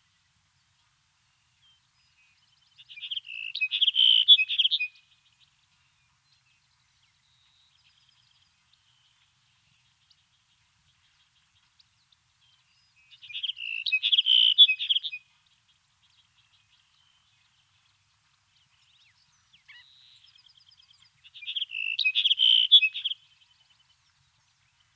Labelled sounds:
Sagebrush Sparrow (Artemisiospiza nevadensis)